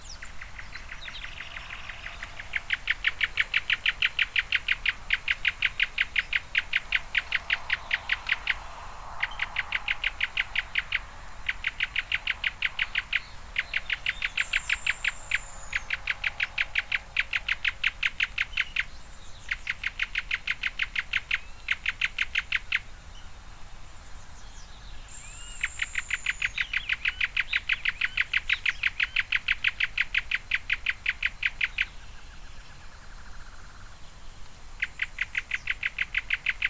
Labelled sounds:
Serra Antwren (Formicivora serrana)
- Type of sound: song
- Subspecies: littoralis
- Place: Arraial do Cabo, Rio de Janeiro, Brazil
- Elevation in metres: 0
- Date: 2004-07-27 08:00
- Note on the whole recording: ID certainty 100%. (Archiv. tape 324 side B track 35 seq. B)